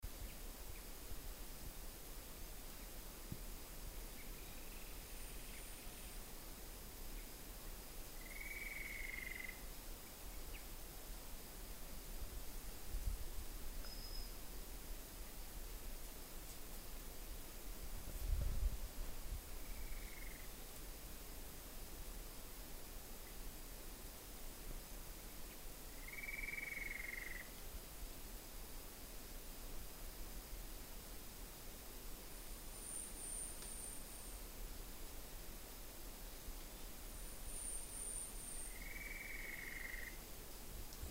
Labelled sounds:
Spot-backed Antwren (Herpsilochmus dorsimaculatus)
- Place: Mitu. Vaupes, Colombia
- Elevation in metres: 300
- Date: 2010-12-19 7:10